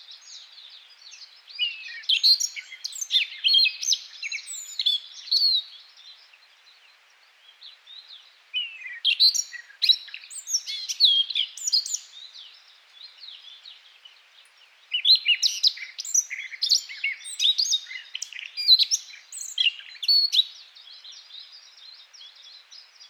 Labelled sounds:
Siberian Rubythroat (Calliope calliope)
- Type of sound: song